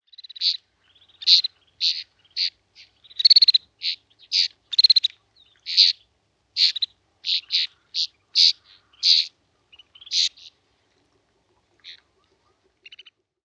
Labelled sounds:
Snow Bunting (Plectrophenax nivalis)
- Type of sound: call
- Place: Bådahällan, Umeå Municipality, Västerbotten County, Sweden
- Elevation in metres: 0
- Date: 2023-04-04 08:00